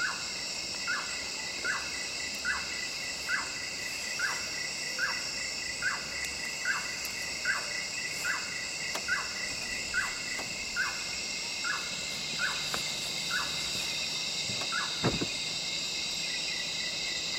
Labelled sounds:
Brown Nightjar (Veles binotatus)
- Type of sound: song